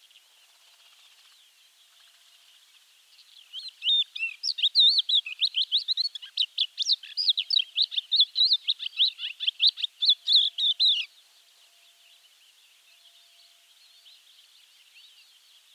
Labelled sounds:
Thekla's Lark (Galerida theklae)